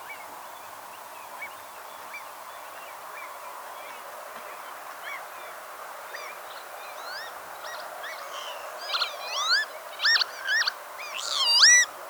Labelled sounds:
Northern Lapwing (Vanellus vanellus)